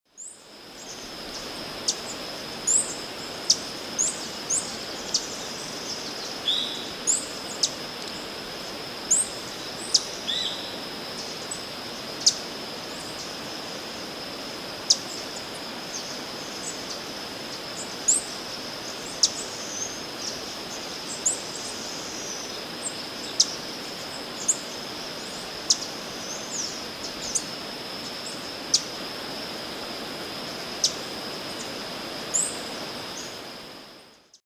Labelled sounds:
Paradise Tanager (Tangara chilensis)
- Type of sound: call, song
- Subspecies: chilensis
- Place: Napo: Cascada San Rafael ('Coca Falls'), Ecuador
- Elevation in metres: 1300